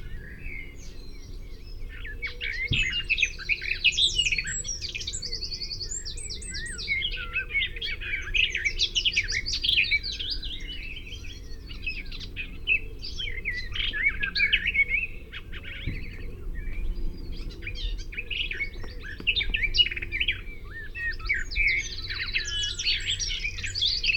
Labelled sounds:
Garden Warbler (Sylvia borin)
- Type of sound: song